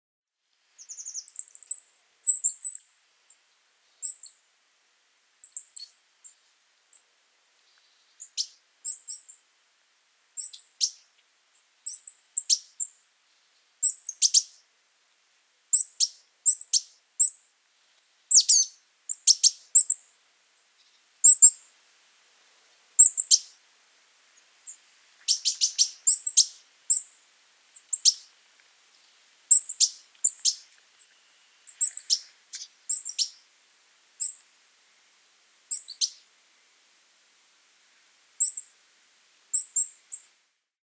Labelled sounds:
Coal Tit (Periparus ater)
- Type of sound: call, subsong
- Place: Høsbjør, Ringsaker, County of Hedmark, Norway
- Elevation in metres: 150
- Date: 2016-12-04 15:00
- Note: Suggestions Goldcrest, Blue tit, Willow tit, coal tit ?